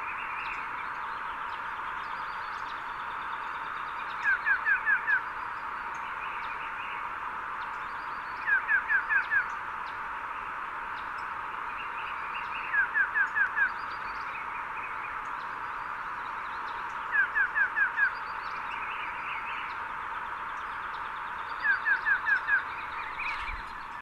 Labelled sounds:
Variable Antshrike (Thamnophilus caerulescens)
- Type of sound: song